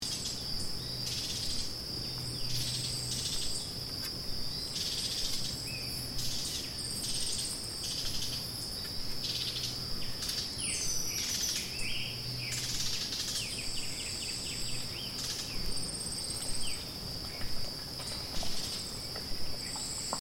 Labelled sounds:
White-breasted Wood Wren (Henicorhina leucosticta)
- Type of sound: call
- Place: Sabanalarga, Antioquia, Colombia
- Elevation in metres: 1000
- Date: 2017-06-14 07:30